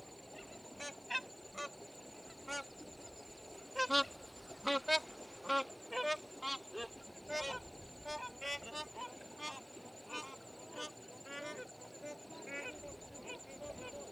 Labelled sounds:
Magpie Goose (Anseranas semipalmata)
- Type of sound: call
- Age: adult
- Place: Roebuck Plains, Shire of Broome, Western Australia, Australia
- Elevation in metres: 10
- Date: 2023-01-19 05:10
- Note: Slight noise reduction and high pass filter to 100 Hz. Recorded at 48 kHz. Flooded grassland plain